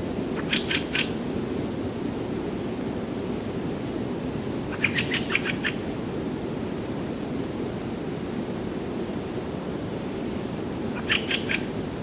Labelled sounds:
Fieldfare (Turdus pilaris)
- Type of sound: call